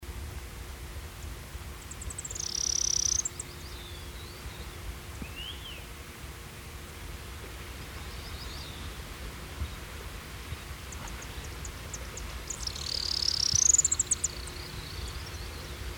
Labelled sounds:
Cream-winged Cinclodes (Cinclodes albiventris)
- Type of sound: song
- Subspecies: tucumanus
- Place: Salta: Finca El Candado, Argentina
- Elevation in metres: 2920
- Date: 2009-03-27 07:15
- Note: Tape ref. A 465-470